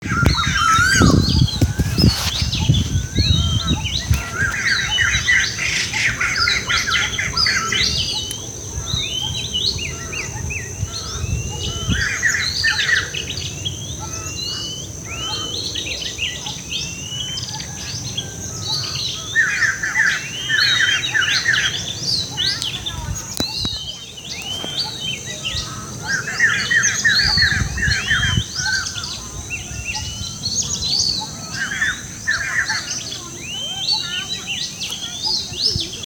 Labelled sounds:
White-crested Laughingthrush (Garrulax leucolophus)
- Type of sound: song
- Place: Tambon Sai Ma, Amphoe Mueang Nonthaburi, Chang Wat Nonthaburi, Thailand
- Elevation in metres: 10
- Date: 2018-01-29 09:00